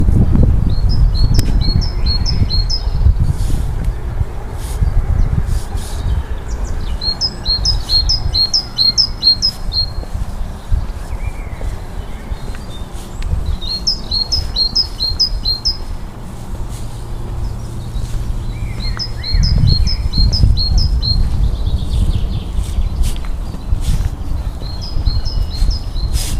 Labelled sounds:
Great Tit (Parus major)
- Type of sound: call
- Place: Roosendaal, Roosendaal, Noord-Brabant, Netherlands
- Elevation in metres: 0
- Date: 2021-04-03 19:46